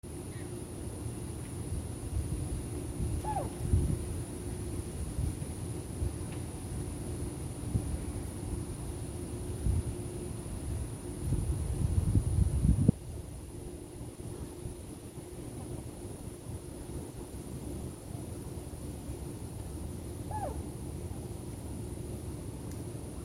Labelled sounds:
Collared Scops Owl (Otus lettia)
- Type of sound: begging call, call
- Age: adult
- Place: Da’an District (near Taipei), Taipei City, Taiwan
- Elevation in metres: 10
- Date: 2023-06-03 19:30
- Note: The owl was roosting on a tree calling. Skies are too dark to see the bird, but pretty much sure the bird is roosting within 10 meters from where I was recording